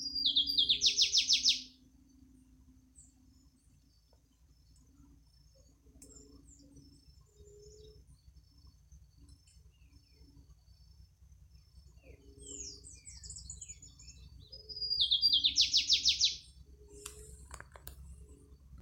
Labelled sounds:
Flavescent Warbler (Myiothlypis flaveola)
- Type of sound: duet